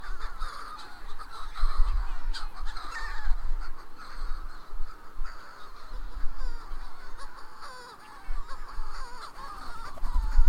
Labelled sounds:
Manx Shearwater (Puffinus puffinus)
- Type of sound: call, flight call, nocturnal flight call
- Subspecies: puffinus
- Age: adult
- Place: Isle of Rum, Scotland, United Kingdom
- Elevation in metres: 650
- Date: 2020-07-24 00:20
- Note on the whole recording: Flight calls of birds entering and leaving the colony at night. Probably some calls from within nearby burros and wing noises of bird passing close to the recorder